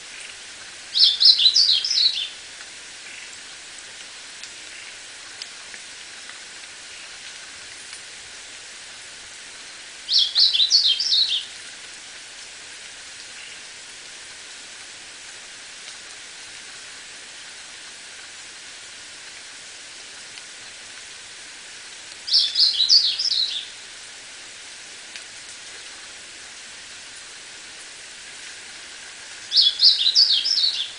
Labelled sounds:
Blackish-blue Seedeater (Amaurospiza moesta)
- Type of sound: song
- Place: Vidal Ramos, Santa Catarina, Brazil
- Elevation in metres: 360
- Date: 2011-08-14 15:36